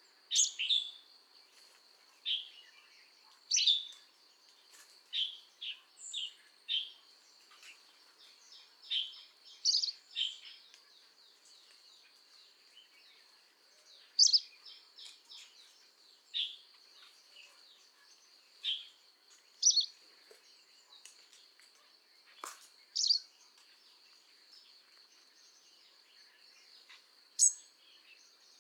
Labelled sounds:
Two-barred Warbler (Phylloscopus plumbeitarsus)
- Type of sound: call